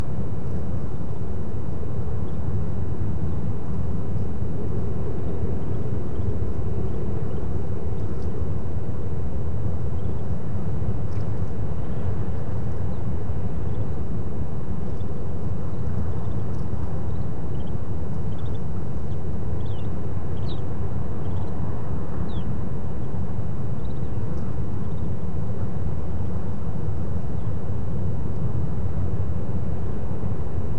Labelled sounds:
Snow Bunting (Plectrophenax nivalis)
- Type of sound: flight call
- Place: Tory Island, County Donegal, County Donegal, Ireland
- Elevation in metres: 10
- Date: 2021-10-20 08:30